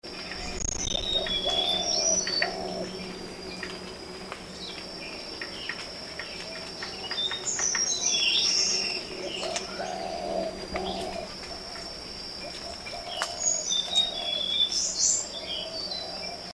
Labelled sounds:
Pale-chinned Blue Flycatcher (Cyornis poliogenys)
- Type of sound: song
- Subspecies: poliogenys
- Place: Tea plantation, Golaghat, Assam, India
- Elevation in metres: 80
- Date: 2012-11-24 11:30